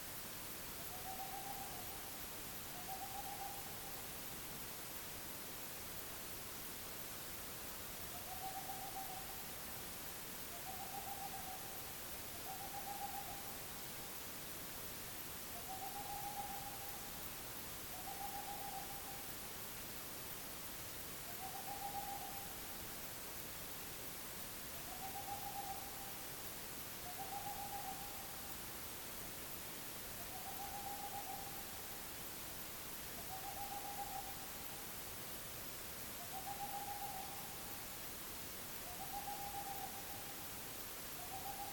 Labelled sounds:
Boreal Owl (Aegolius funereus)